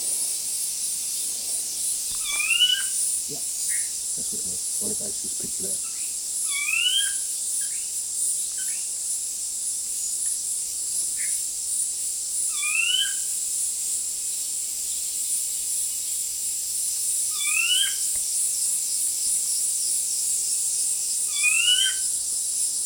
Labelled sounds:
Clay-colored Thrush (Turdus grayi)
- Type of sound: call
- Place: Wilson Botanical Garden, Las Cruces, Puntaneras, Costa Rica
- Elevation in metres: 1000
- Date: 2019-03-04 14:00